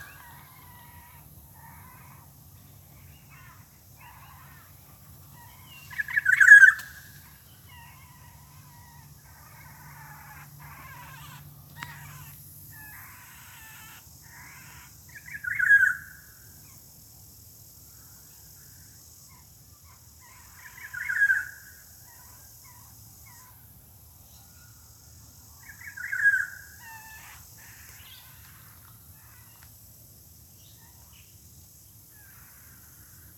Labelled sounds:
Olive-backed Oriole (Oriolus sagittatus)
- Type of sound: begging call, call
- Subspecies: sagittatus
- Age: adult, juvenile
- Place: Chermside Hills Reserve (near Chermside West), Brisbane City, Queensland, Australia
- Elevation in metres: 40
- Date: 2020-11-21 06:57
- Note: subadult making whining begging calls heard between the loud calls of the adult it was with